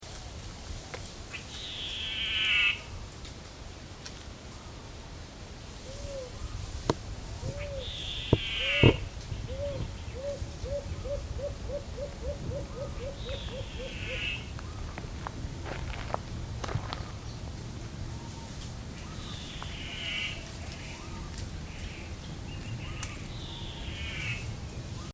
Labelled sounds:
Shining Flycatcher (Myiagra alecto)
- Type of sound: call
- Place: East Point, City of Darwin, Northern Territory, Australia
- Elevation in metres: 20
- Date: 2023-08-18 10:00